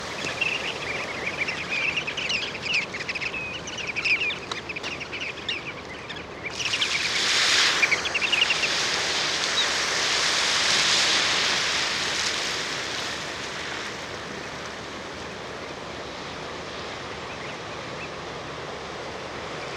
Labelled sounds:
Ruddy Turnstone (Arenaria interpres)
- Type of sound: alarm call, call
- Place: Île-de-Sein, Finistère, Bretagne, France
- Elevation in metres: 0
- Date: 2019-10-06 09:00